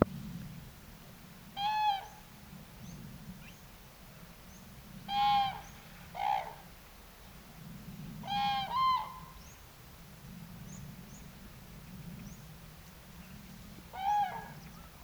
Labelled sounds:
Common Crane (Grus grus)
- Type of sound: call
- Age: adult
- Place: Vega de Toledo (near La Puebla de Montalbán), Toledo, Castilla-La Mancha, Spain
- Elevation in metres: 420
- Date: 2020-12-20 17:00
- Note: Bird that was on the shore of the lake, before the concentration of the roost